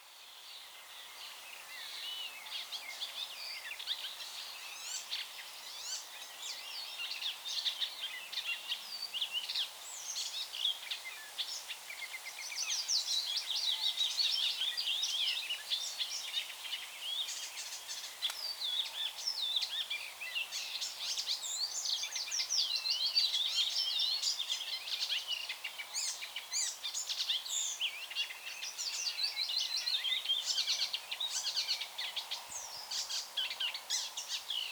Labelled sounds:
Icterine Warbler (Hippolais icterina)
- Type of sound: song
- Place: Crassy, Divonne, Ain, France
- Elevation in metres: 460
- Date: 2014-04-30 10:30
- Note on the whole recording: Same bird as XC176695